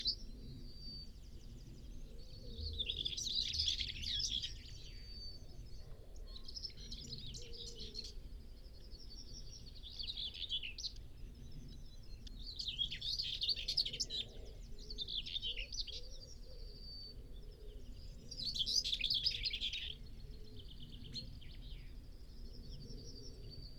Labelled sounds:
Common Whitethroat (Curruca communis)
- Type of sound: song
- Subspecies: communis
- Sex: male
- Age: adult
- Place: Ryedale District (near West Heslerton), North Yorkshire, England, United Kingdom
- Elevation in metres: 170
- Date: 2021-06-04 06:51
- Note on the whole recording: Whitethroat song ... dpa4060s in parabolic to MixPre3 ... not edited ... background noise